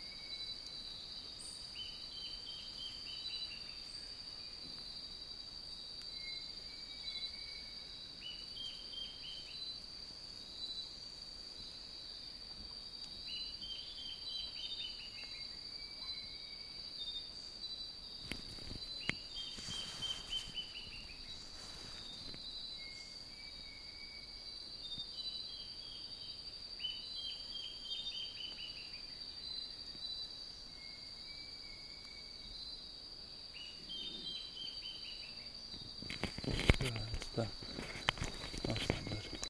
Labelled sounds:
Parker's Antbird (Cercomacroides parkeri)
- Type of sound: Song